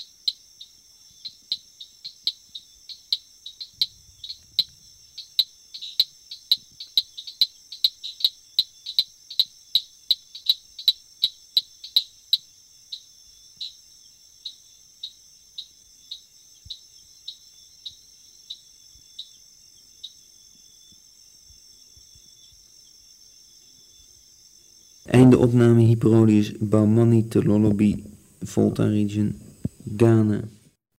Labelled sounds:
Hyperolius baumanni